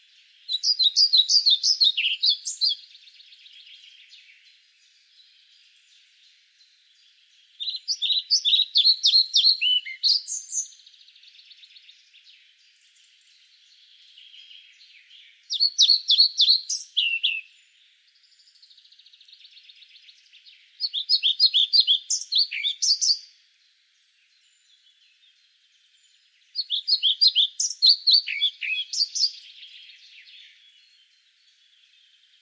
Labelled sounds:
European Pied Flycatcher (Ficedula hypoleuca)
- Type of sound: song